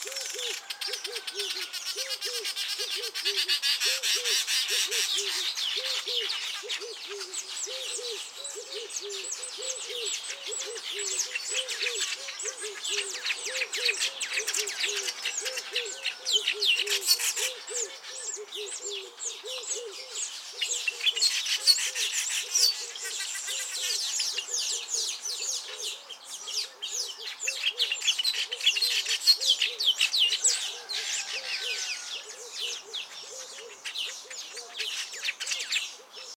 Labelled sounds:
Cape Weaver (Ploceus capensis)